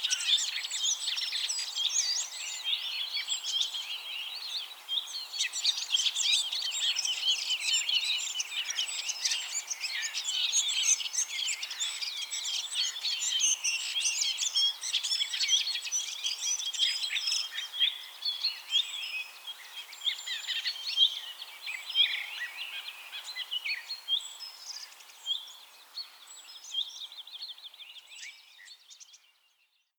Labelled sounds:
Redwing (Turdus iliacus)
- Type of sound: subsong